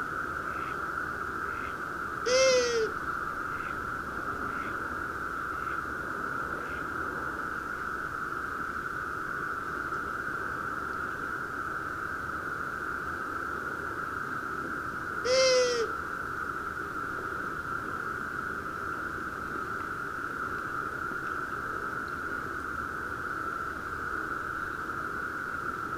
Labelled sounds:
Long-eared Owl (Asio otus)